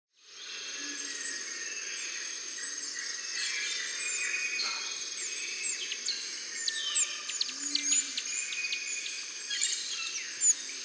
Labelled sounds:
Small Minivet (Pericrocotus cinnamomeus)
- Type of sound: call, song
- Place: Road to Chidya Tapu, South Andaman County, Andaman and Nicobar Islands, India
- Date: 2017-04-25 6:00